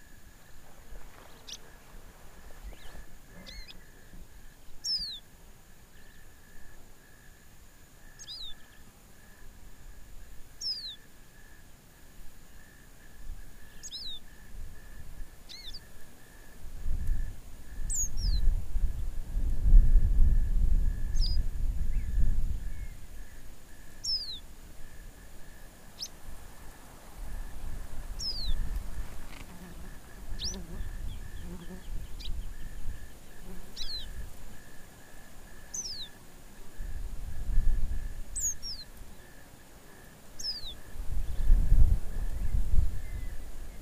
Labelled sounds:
Pearly-bellied Seedeater (Sporophila pileata)
- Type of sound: song